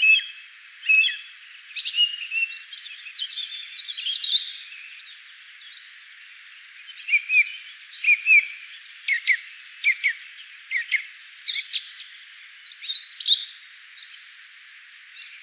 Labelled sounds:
Song Thrush (Turdus philomelos)
- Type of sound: song